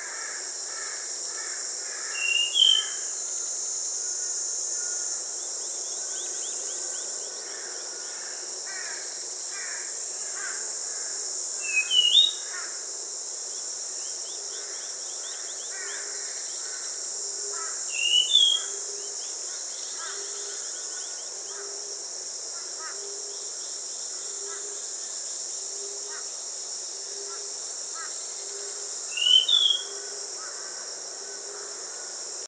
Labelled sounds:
Ryukyu Flycatcher (Ficedula owstoni)
- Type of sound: song